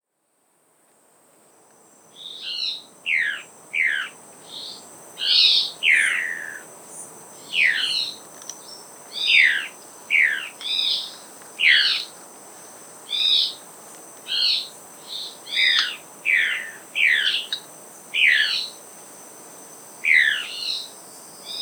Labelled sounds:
Bicolored Antbird (Gymnopithys bicolor)
- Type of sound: call, duet
- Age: adult, uncertain
- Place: Sendero de El Valle, Colombia
- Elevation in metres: 20
- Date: 2022-07-21 11:42